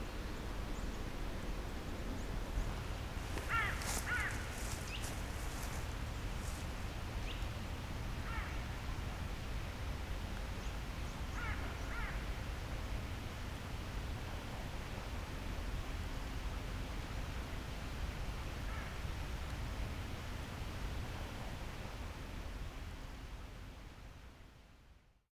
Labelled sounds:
Carrion Crow (Corvus corone)
- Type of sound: alarm call